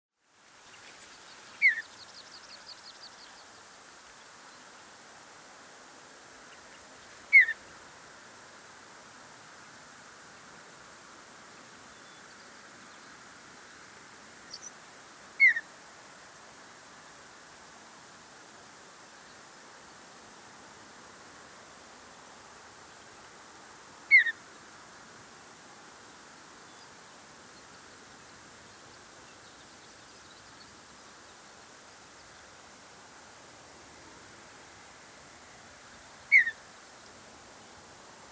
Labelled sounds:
Mountain Bluebird (Sialia currucoides)
- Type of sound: call, flight call
- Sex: male
- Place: Beartooth Pass area, Carbon County, Montana, United States
- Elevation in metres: 3100
- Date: 2015-06-03 10:27
- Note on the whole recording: perched on posts, moved position a couple of times and flew away at end alpine tundra